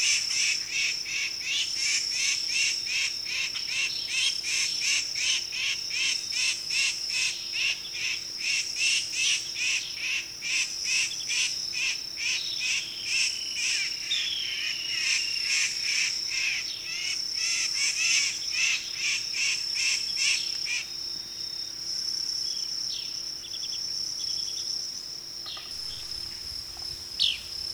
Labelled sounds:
Fasciated Wren (Campylorhynchus fasciatus)